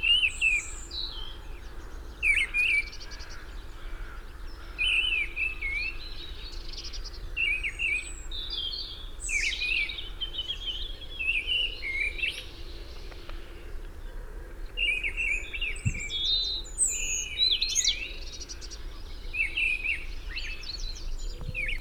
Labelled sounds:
Mistle Thrush (Turdus viscivorus)
- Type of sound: song